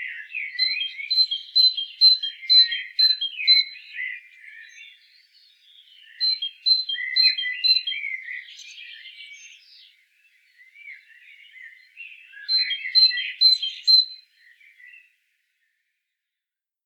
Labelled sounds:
Great Tit (Parus major)
- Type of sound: song